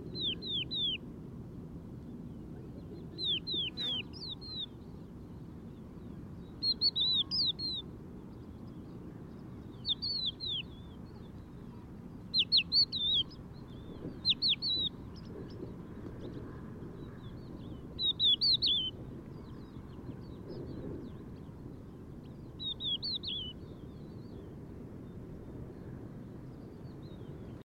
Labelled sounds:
Rufous-capped Lark (Calandrella eremica)
- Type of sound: song